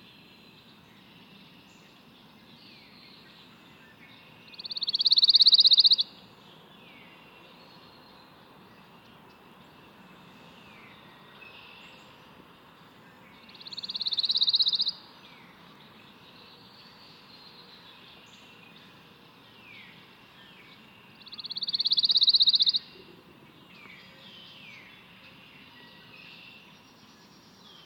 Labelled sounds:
Pine Warbler (Setophaga pinus)
- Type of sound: song